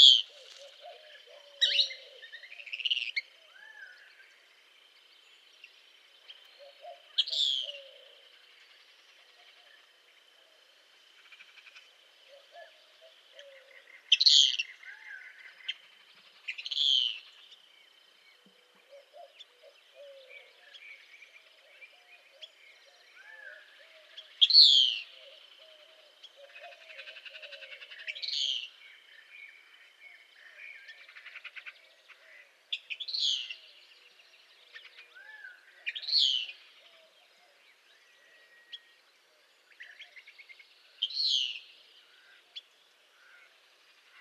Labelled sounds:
Thick-billed Kingbird (Tyrannus crassirostris)
- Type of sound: call